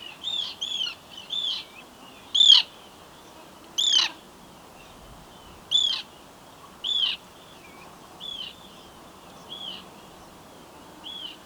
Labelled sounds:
Arctic Tern (Sterna paradisaea)
- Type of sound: flight call
- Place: Flatey Island, Iceland
- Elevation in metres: 0
- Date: 2018-07-17 12:00